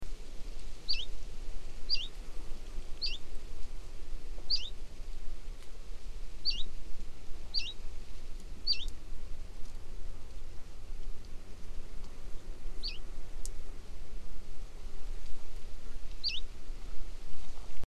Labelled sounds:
Common Chiffchaff (Phylloscopus collybita)
- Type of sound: aberrant, call
- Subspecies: abietinus
- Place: Parikkala (near Lammintaus), Imatra, Etelä-Karjala, Finland
- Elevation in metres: 90
- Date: 2023-09-09 10:00
- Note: Variant of SWEEOO call. Very common in South Eastern Finland this Autumn